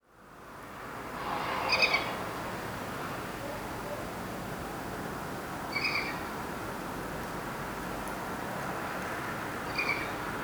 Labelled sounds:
Little Owl (Athene noctua)
- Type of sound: call
- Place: Luz de Tavira (near Luz (Luz de Tavira)), Tavira, Faro, Portugal
- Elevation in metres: 40
- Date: 2023-08-05 05:20